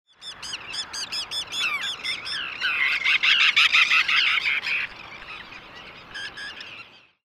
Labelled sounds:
Forster's Tern (Sterna forsteri)
- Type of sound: flight call
- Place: Bolsa Chica Ecological Preserve, Huntington Beach, Orange County, California, United States
- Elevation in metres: 0
- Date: 2015-04-09 09:56
- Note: one chasing another, near tern colonies